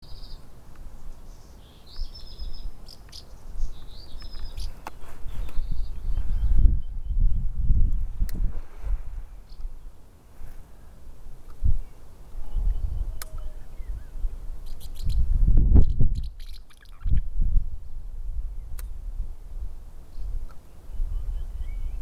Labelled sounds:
Common House Martin (Delichon urbicum)
- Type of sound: call, flight call, song
- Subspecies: meridionale
- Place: Lerik, Ardabil Province, Azerbaijan
- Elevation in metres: 2200
- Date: 2019-04-07 17:00